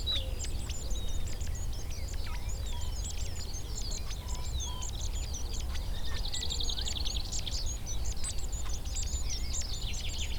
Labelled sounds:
Long-tailed Tit (Aegithalos caudatus)